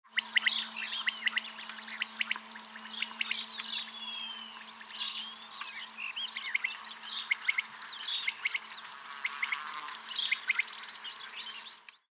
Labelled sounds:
Common Quail (Coturnix coturnix)
- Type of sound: song
- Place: South of Swellendam, Western Cape, South Africa
- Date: 2017-09-27 08:30